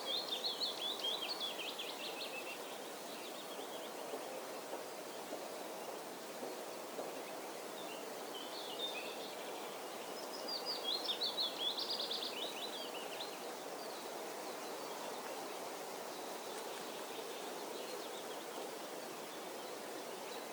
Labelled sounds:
Eurasian Blackcap (Sylvia atricapilla)